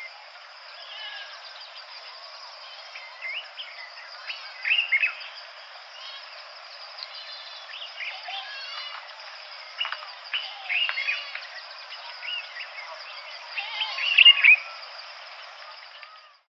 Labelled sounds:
Dark-capped Bulbul (Pycnonotus tricolor)